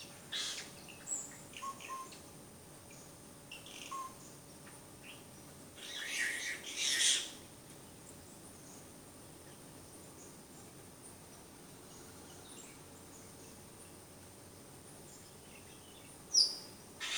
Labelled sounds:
Hair-crested Drongo (Dicrurus hottentottus)
- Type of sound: song